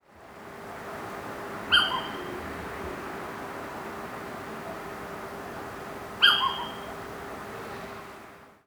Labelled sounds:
Little Owl (Athene noctua)
- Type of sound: call
- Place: Luz de Tavira (near Luz (Luz de Tavira)), Tavira, Faro, Portugal
- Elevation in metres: 40
- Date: 2023-08-14 02:39